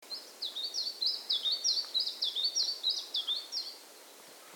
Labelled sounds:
Common Chiffchaff (Phylloscopus collybita)
- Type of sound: song
- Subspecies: tristis
- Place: Ongudaysky District, Altay, Russian Federation
- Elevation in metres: 2000
- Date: 2013-06-29